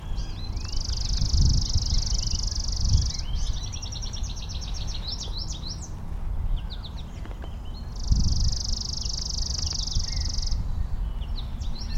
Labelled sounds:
Chipping Sparrow (Spizella passerina)
- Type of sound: song
- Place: Ile Sainte-Hélène, Canada
- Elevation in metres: 10
- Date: 2015-04-19 10:00